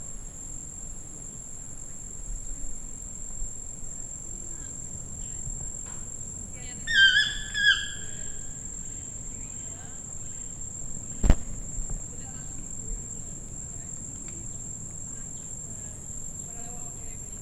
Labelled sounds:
Yellow-throated Toucan (Ramphastos ambiguus)
- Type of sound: song